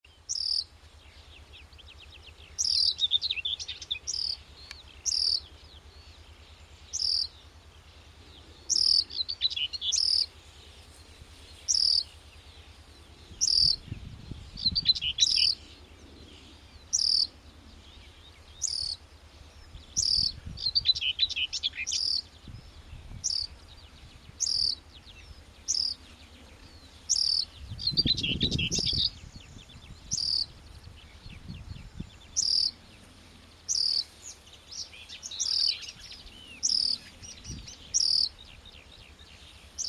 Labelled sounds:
Corn Bunting (Emberiza calandra)
- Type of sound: call
- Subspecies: calandra
- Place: Toky, Pidvolochys'kyi district, Ternopil's'ka oblast, Ukraine
- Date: 2015-06-06